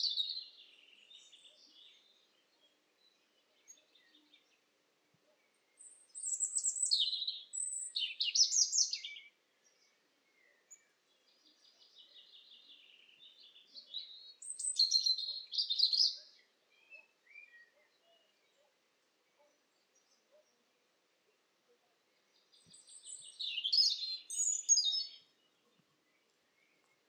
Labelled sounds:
European Robin (Erithacus rubecula)
- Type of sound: song